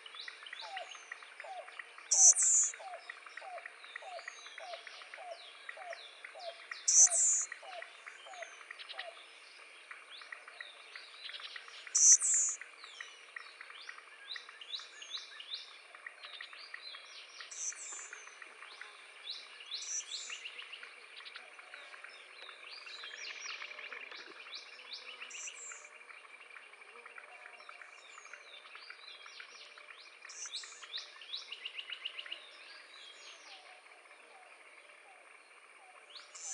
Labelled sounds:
Yellow-billed Cuckoo (Coccyzus americanus)